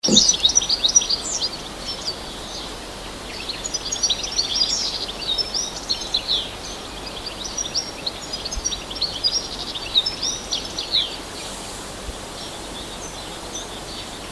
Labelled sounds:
European Goldfinch (Carduelis carduelis)
- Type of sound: song
- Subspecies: carduelis
- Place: Best Western, Gruissan, Languedoc-Rousillon, France
- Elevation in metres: 5
- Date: 2011-05-13
- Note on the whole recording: Recorded from the balcony of the hotel from the woods across the pond